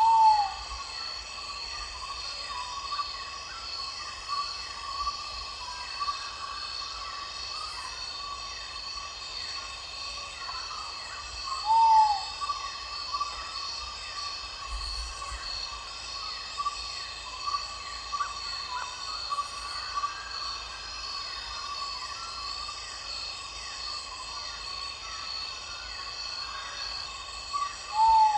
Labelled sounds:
Reddish Scops Owl (Otus rufescens)
- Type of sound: song